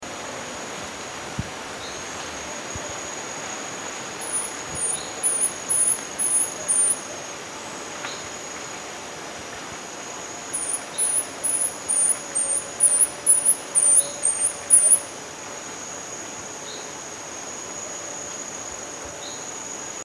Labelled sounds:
Olive-striped Flycatcher (Mionectes olivaceus)
- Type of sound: song
- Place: Carepa, Antioquia-Finca la Alborada, Colombia
- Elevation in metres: 500
- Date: 2017-04-08 17:00